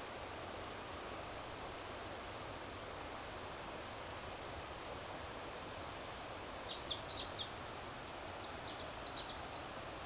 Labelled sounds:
Alström's Warbler (Phylloscopus soror)
- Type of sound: song